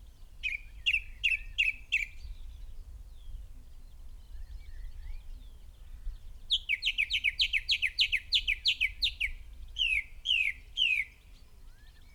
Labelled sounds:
Song Thrush (Turdus philomelos)
- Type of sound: song